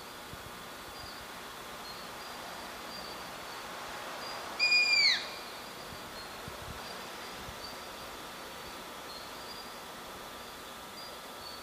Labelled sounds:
Striped Owl (Pseudoscops clamator)
- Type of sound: CALL